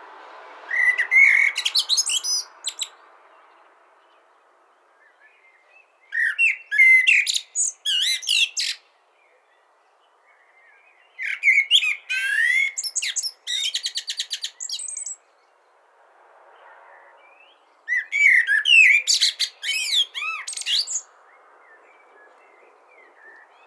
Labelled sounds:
Common Blackbird (Turdus merula)
- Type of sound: song